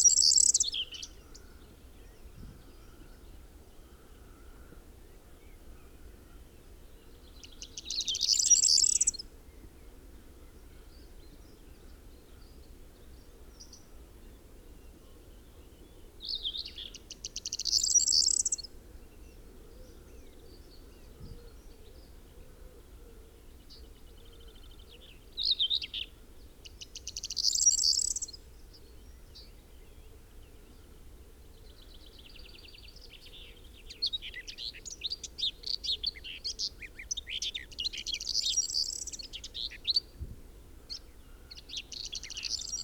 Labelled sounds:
Corn Bunting (Emberiza calandra)
- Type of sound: call